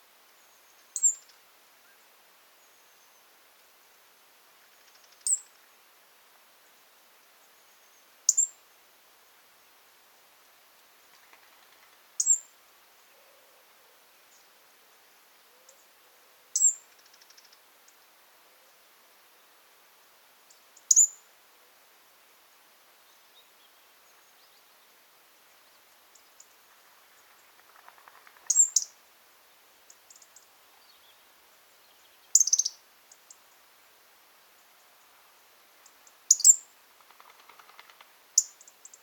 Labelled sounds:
European Robin (Erithacus rubecula)
- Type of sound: call